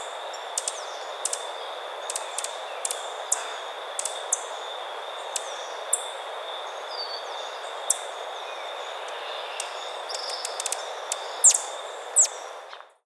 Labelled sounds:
Golden Tanager (Tangara arthus)
- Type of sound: call, flight call
- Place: Santuario de Flora y Fauna Otún-Quimbaya, Pereira, Risaralda, Colombia
- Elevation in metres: 1700
- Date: 2018-11-10 17:30